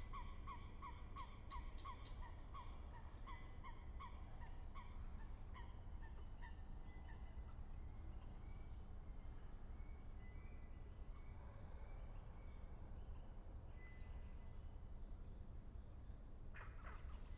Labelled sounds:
Short-toed Treecreeper (Certhia brachydactyla)
- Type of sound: song